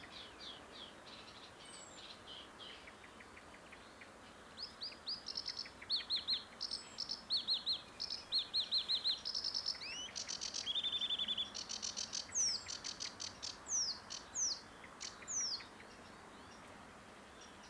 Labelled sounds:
Sedge Warbler (Acrocephalus schoenobaenus)
- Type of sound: song